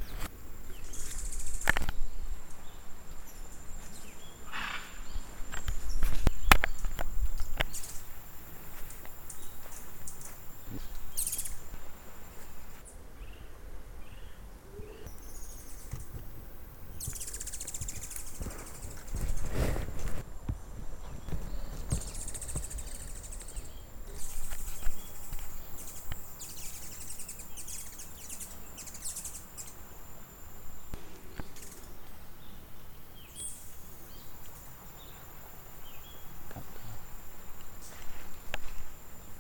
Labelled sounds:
Mangrove Hummingbird (Amazilia boucardi)
- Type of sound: song